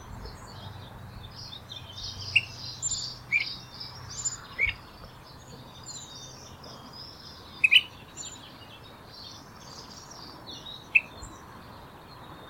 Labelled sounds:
Ash-throated Flycatcher (Myiarchus cinerascens)
- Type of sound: call